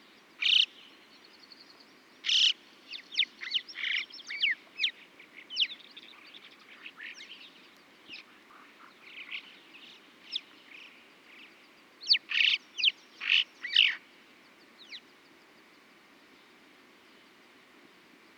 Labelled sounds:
Alpine Chough (Pyrrhocorax graculus)
- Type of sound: alarm call, call, song
- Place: Le Reposoir, Haute-Savoie, Auvergne-Rhône-Alpes, France
- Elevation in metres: 2100
- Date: 2020-06-08 7:00